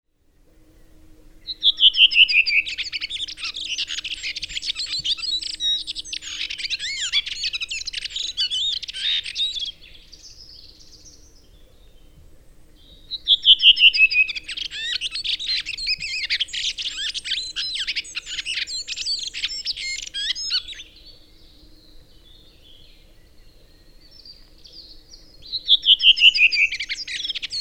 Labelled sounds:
Redwing (Turdus iliacus)
- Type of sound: song
- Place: Võnnu Parish, Tartu County, Estonia
- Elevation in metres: 40
- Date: 2014-04-19 20:30